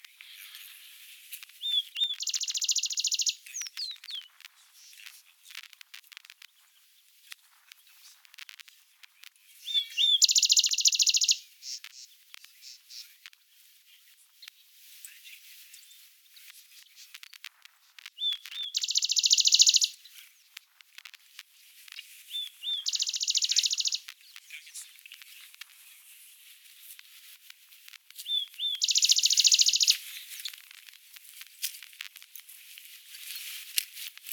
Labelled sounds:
Cinnamon Bracken Warbler (Bradypterus cinnamomeus)
- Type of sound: song
- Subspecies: cinnamomeus
- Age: adult
- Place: Bale, Oromia, Ethiopia
- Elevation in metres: 4100
- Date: 2019-11-05 07:30
- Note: Single individual with no other individuals seen in the nearby area